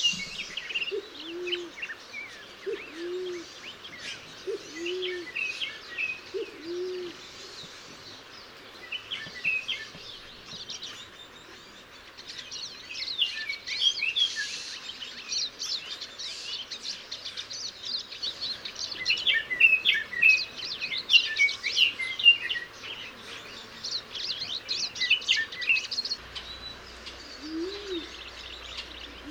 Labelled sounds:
Band-tailed Pigeon (Patagioenas fasciata)